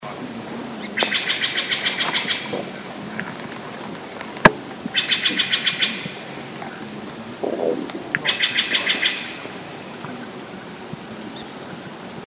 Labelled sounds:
Steller's Jay (Cyanocitta stelleri)
- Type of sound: call
- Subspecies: stelleri
- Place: British Columbia: Galley Bay, Desolation Sound, Canada
- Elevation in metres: 0
- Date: 2023-09-15 13:05
- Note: One of a pair